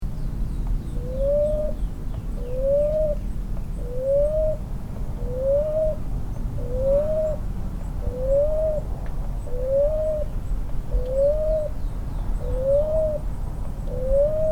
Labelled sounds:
Common Ground Dove (Columbina passerina)
- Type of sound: song
- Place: Am Mexico Oaxaca, El Yagul Ruins, Mexico
- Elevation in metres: 1650
- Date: 2010-09-25 10:20